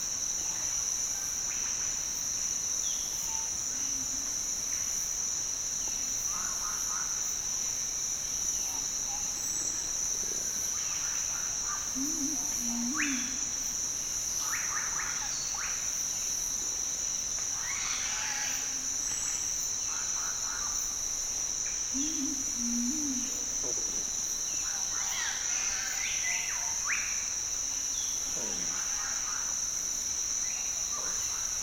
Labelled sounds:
Tagula Shrikethrush (Colluricincla discolor)
- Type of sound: song